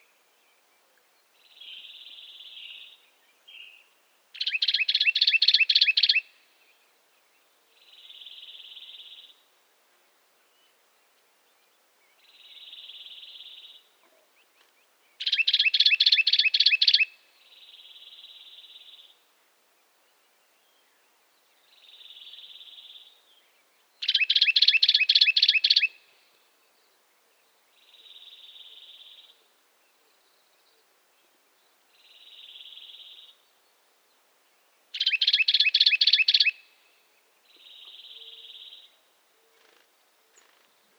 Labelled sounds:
Juniper Titmouse (Baeolophus ridgwayi)
- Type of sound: song